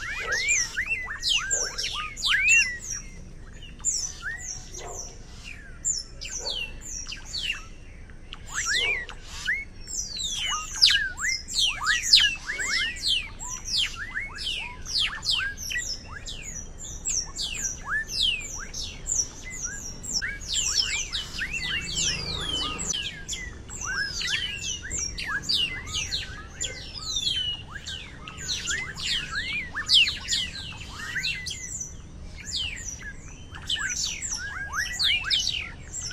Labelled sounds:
Melodious Blackbird (Dives dives)